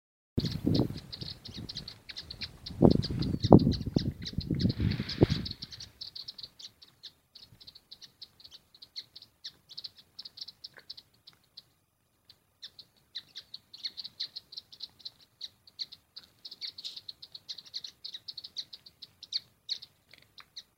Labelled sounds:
White-throated Tyrannulet (Mecocerculus leucophrys)
- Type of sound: song
- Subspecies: nigriceps
- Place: above RNA El Dorado, Sierra de Santa Marta, Magdalena, Colombia
- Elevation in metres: 2600
- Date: 2016-04-08 08:00